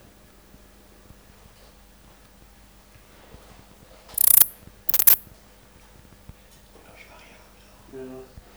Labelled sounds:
Asturian Saddle Bush-cricket (Lluciapomaresius asturiensis)
- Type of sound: calling song
- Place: Distrito de Guarda, Serra de Estrela, Gouveia, Portugal
- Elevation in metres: 1050
- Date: 1993-09-13